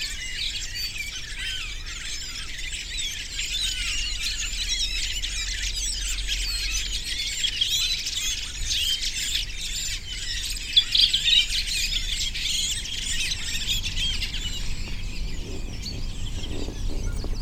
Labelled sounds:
Redwing (Turdus iliacus)
- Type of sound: call